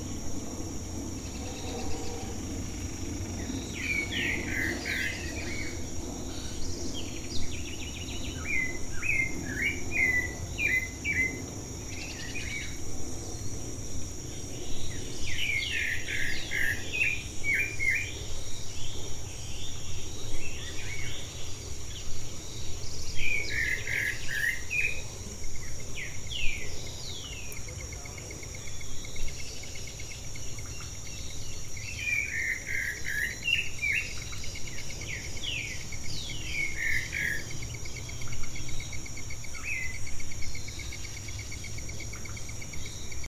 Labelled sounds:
Pale-breasted Thrush (Turdus leucomelas)
- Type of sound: song